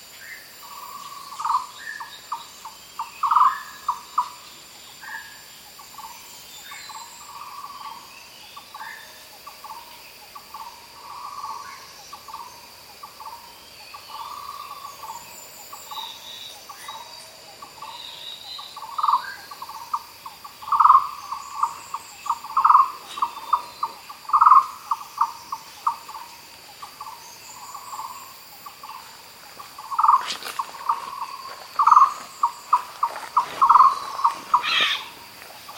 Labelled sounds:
Yellow-crowned Barbet (Psilopogon henricii)
- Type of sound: song